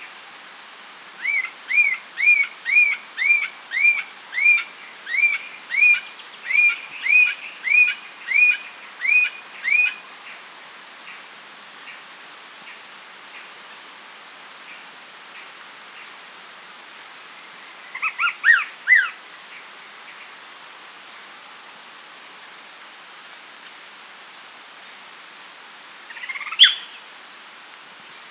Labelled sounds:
Greyish Mourner (Rhytipterna simplex)